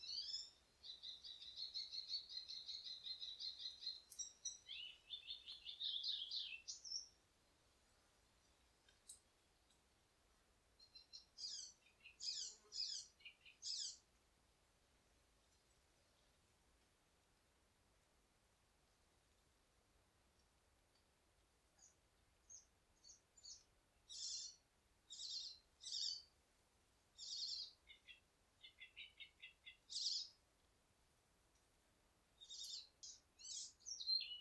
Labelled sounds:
Icterine Warbler (Hippolais icterina)
- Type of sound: song
- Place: Kreisfreie Stadt Berlin (near Berlin), Berlin, Germany
- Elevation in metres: 30
- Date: 2023-07-08 12:46